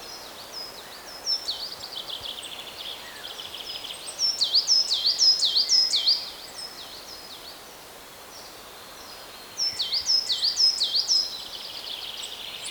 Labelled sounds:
Coal Tit (Periparus ater)
- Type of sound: song